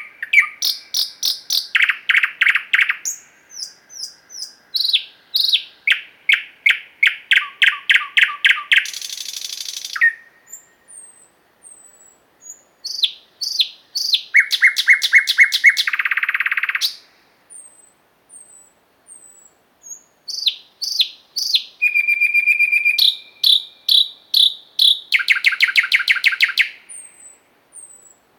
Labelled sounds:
Thrush Nightingale (Luscinia luscinia)
- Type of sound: song